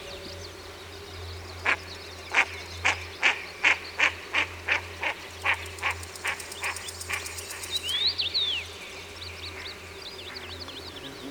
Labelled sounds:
Red-breasted Merganser (Mergus serrator)
- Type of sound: flight call
- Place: Bol'shaya Rechka, Irkutsky District, Irkutskaya oblast', Russian Federation
- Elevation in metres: 460
- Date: 2019-06-29 08:00